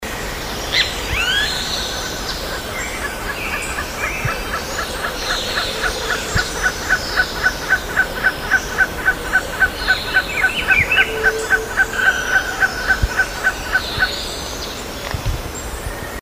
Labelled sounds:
Grey-headed Kite (Leptodon cayanensis)
- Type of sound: song
- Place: Vargem Grande - Teresópolis - RJ, Brazil
- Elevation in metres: 900
- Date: 2007-09-09 07:10